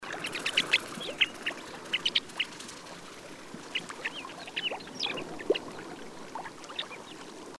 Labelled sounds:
Asian Rosy Finch (Leucosticte arctoa)
- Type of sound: call
- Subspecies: sushkini
- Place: Bayankhongorijn Khukh Nuur, Mongolia
- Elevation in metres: 3100
- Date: 2013-06-01 07:59